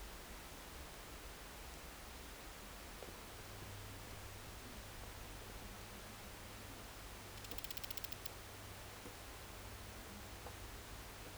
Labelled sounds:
Andros Bright Bush-cricket (Poecilimon klausgerhardi)
- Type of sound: calling song